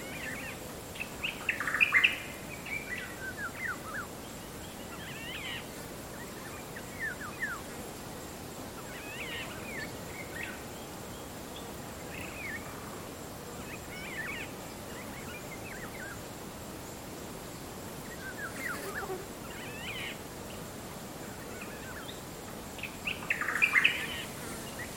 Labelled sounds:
Eastern Nicator (Nicator gularis)
- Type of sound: song